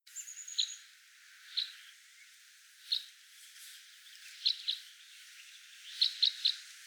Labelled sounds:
Red Crossbill (Loxia curvirostra)
- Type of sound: call
- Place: Baarn, Baarn, Utrecht, Netherlands
- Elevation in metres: 10
- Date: 2015-06-08 14:00